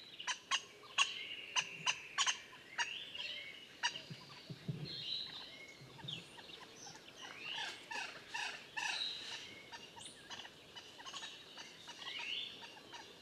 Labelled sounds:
Pale-billed Woodpecker (Campephilus guatemalensis)
- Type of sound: call